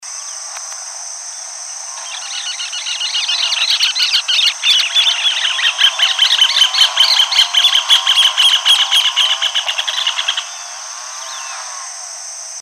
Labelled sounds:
Rufous Hornero (Furnarius rufus)
- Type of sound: song
- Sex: female, male
- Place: São José dos Campos, São Paulo, Brazil
- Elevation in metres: 600
- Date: 2013-01-24 09:00